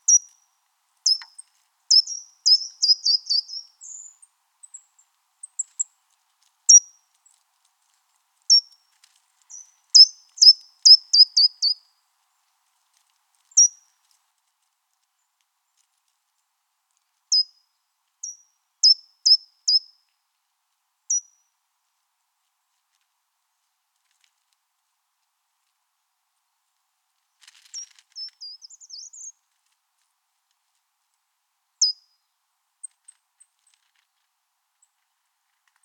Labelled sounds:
Short-toed Treecreeper (Certhia brachydactyla)